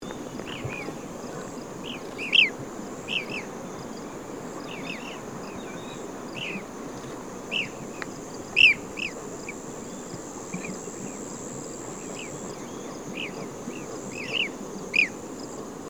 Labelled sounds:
Blue-cheeked Bee-eater (Merops persicus)
- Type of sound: call
- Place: Dhofar Governorate, Oman
- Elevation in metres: 200
- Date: 2018-11-17 18:15